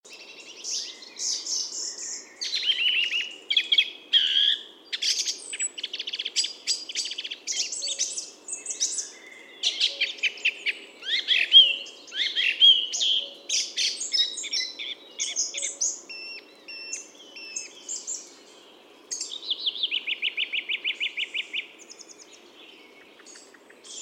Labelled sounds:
Song Thrush (Turdus philomelos)
- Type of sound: song
- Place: Geel, Antwerpen, Vlaanderen, Belgium
- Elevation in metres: 20
- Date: 2020-05-03 21:20